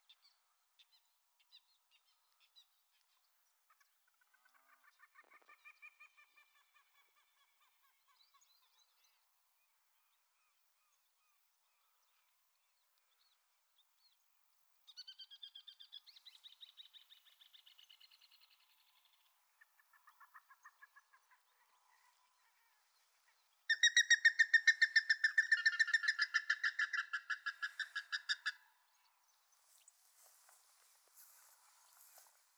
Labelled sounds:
Plumbeous Ibis (Theristicus caerulescens)